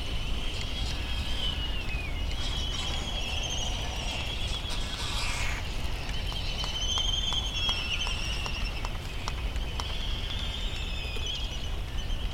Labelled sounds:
Laysan Albatross (Phoebastria immutabilis)